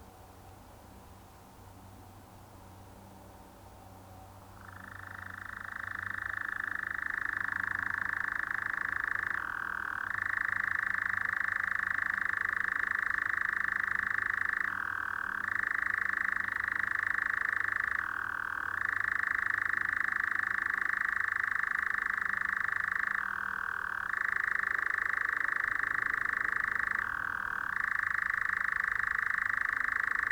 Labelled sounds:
European Nightjar (Caprimulgus europaeus)